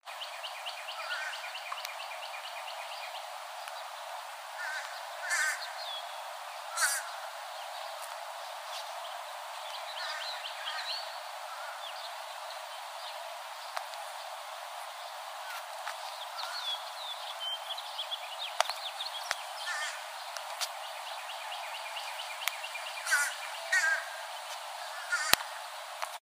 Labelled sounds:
Fish Crow (Corvus ossifragus)
- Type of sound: call
- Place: Dover, Kent County, Delaware, United States
- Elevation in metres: 10
- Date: 2016-06-24 19:00